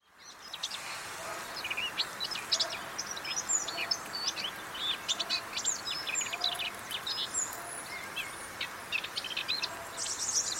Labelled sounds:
Eurasian Blackcap (Sylvia atricapilla)
- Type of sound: song
- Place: Estuário do Âncora, Caminha, Viana do Castelo, Portugal
- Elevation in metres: 0
- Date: 2023-02-18 17:16